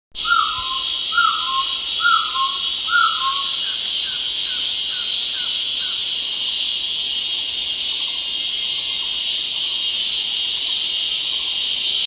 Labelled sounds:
Hainan Partridge (Arborophila ardens)
- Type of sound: song
- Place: Jianfengling Nature Reserve, Hainan Island, China
- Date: 2013-06-06